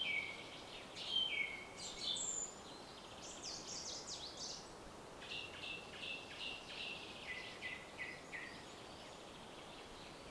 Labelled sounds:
Song Thrush (Turdus philomelos)
- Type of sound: song